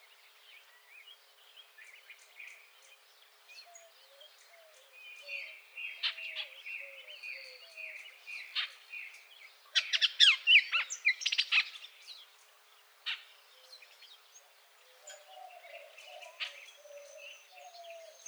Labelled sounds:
Bullock's Oriole (Icterus bullockii)